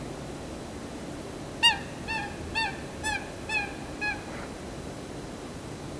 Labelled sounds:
Eurasian Coot (Fulica atra)
- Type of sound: flight call, nocturnal flight call
- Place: Massena (near Villeneuve-d'Ascq), Nord, Hauts-de-France, France
- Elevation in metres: 30
- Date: 2023-03-30 01:30
- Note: Normalized at -3 dB SNR(ISO/ITU) of -31.98 dB